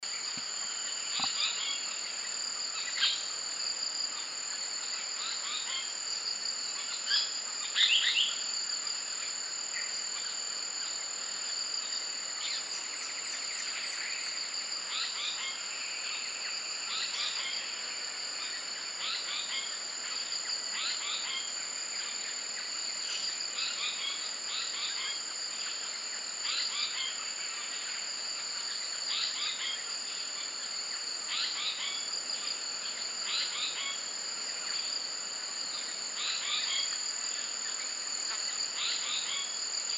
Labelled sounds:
Blyth's Paradise Flycatcher (Terpsiphone affinis)
- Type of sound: call, song
- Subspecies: procera
- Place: Simeulue Timur, Kabupaten Simeulue, Aceh, Indonesia
- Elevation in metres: 20
- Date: 2019-09-02 07:27
- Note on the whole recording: A male and 1-2 female plumaged birds in the area